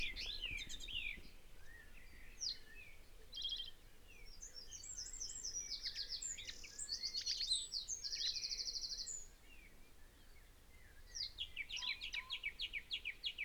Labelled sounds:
Common Reed Bunting (Emberiza schoeniclus)
- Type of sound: song
- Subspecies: schoeniclus
- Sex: male
- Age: adult
- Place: Ryedale District (near Helperthorpe), North Yorkshire, England, United Kingdom
- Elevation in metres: 80
- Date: 2021-05-16 05:46